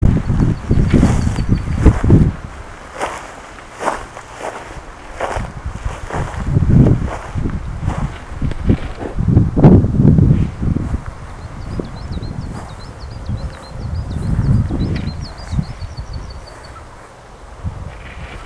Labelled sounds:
Pine Bunting (Emberiza leucocephalos)
- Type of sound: song
- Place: Khonuu, Momskiy Natsional'nyy Ulus, Respublika Sakha (Yakutiya), Russian Federation
- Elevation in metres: 190
- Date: 2021-06-03 16:30